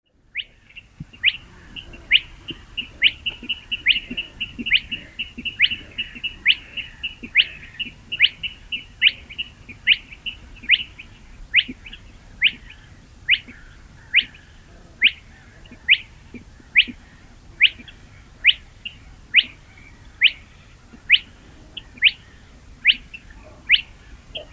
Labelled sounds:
Spotted Crake (Porzana porzana)
- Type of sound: song
- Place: Lille Vildmose, Aalborg Municipality, North Denmark Region, Denmark
- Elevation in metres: 10
- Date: 2015-06-10 01:00